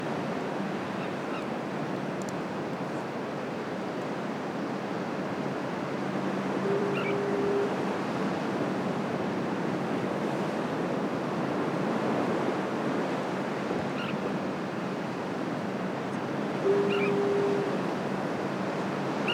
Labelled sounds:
Surfbird (Calidris virgata)
- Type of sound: call
- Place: Samoa, Humboldt County, California, United States
- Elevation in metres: 0
- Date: 2015-08-29 12:00